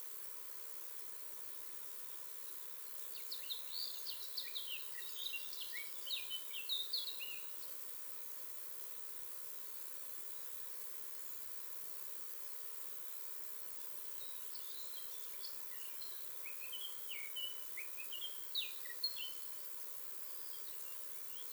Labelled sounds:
Eurasian Blackcap (Sylvia atricapilla)
- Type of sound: song